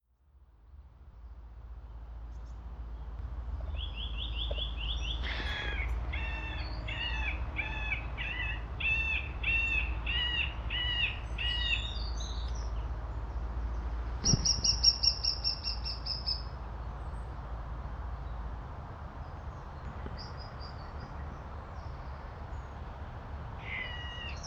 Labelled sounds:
Middle Spotted Woodpecker (Dendrocoptes medius)
- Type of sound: song
- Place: Doetinchem, Doetinchem, Gelderland, Netherlands
- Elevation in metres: 20
- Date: 2018-03-24 10:39